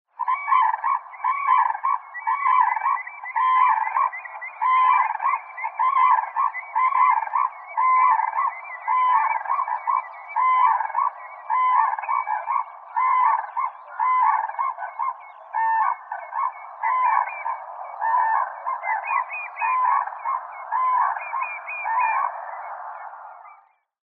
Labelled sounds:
Red-crowned Crane (Grus japonensis)
- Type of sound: call
- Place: Kiritappu area, Hokkaido, Japan
- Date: 2015-06-02 18:00